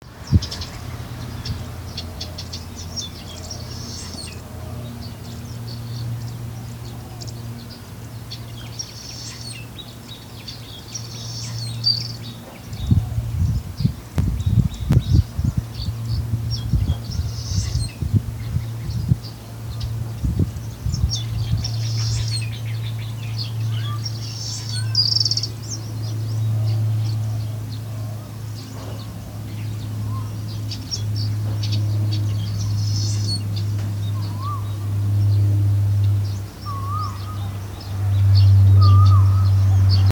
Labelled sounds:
Asian Golden Weaver (Ploceus hypoxanthus)
- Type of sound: song
- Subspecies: chryseus
- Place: Tambon Bang Bua Thong, Amphoe Bang Bua Thong, Chang Wat Nonthaburi, Thailand
- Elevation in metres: 10
- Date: 2018-02-21 12:00